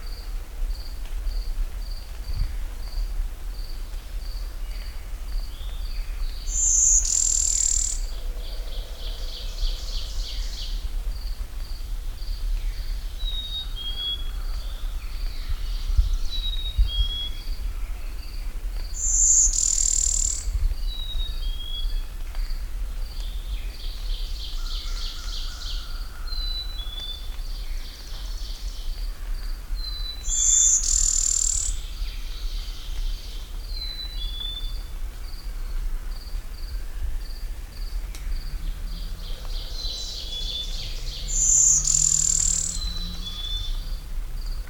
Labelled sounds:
Blue-winged Warbler (Vermivora cyanoptera)
- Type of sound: song